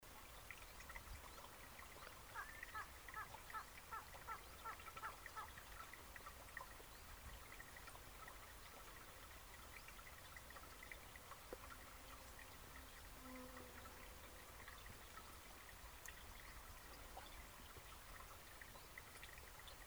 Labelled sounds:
Spanish Imperial Eagle (Aquila adalberti)
- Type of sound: call, flight call
- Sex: female, male
- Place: Valle del Guadiato (near Villaviciosa de Córdoba), Córdoba, Andalucía, Spain
- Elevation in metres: 320
- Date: 2017-11-20
- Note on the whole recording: Pareja grabada en vuelo de cortejo en bosque mediterráneo mixto